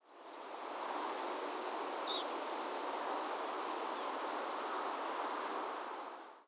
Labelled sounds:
Common Reed Bunting (Emberiza schoeniclus)
- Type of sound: call
- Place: Gemeinde Feldkirch (near Meiningen), Feldkirch, Vorarlberg, Austria
- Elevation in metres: 420
- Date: 2021-11-13 07:45